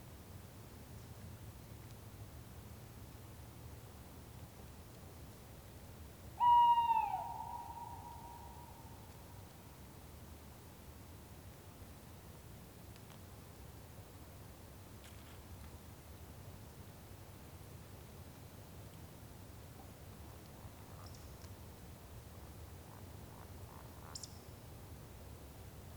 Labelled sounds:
Tawny Owl (Strix aluco)